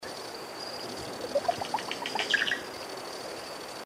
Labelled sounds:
Dusky-green Oropendola (Psarocolius atrovirens)
- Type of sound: song
- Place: Achira, Samaipata, Santa Cruz, Bolivia
- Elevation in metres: 1570
- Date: 2021-02-18 13:50
- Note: DCB 820-8